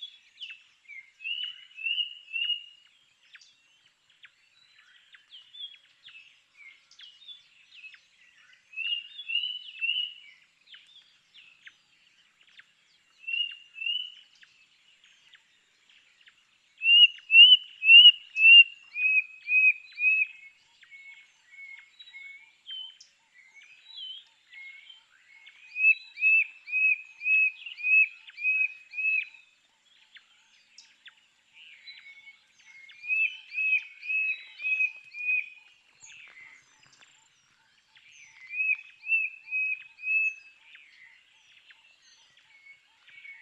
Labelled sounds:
Spotted Palm Thrush (Cichladusa guttata)
- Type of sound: song